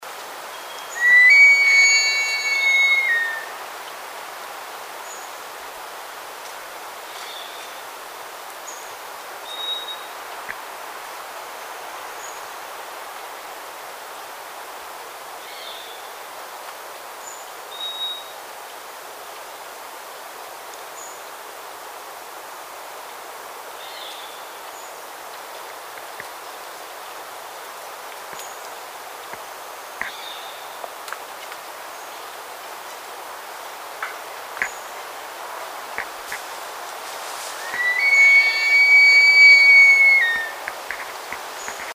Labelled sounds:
Great Black Hawk (Buteogallus urubitinga)
- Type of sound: canto
- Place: Reservas legais/Brandão, Cuite-PB, Paraíba, Brazil
- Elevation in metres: 450
- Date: 2014-04-24 16:10
- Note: perch-height:8-10m; habitat:Caatinga; recorder:Sony; microphone:Sennheiser ME-066; volume setting:automático; weather:Ensolarado